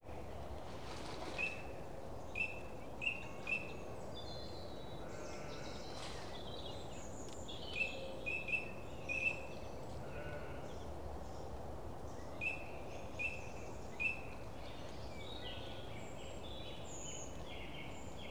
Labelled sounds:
Eurasian Teal (Anas crecca)
- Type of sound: call
- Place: Knockabbey, Louth, County Louth, Ireland
- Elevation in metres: 40
- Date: 2023-03-20 10:00